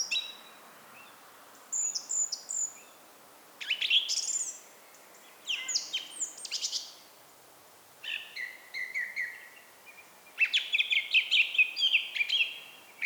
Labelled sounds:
Song Thrush (Turdus philomelos)
- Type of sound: song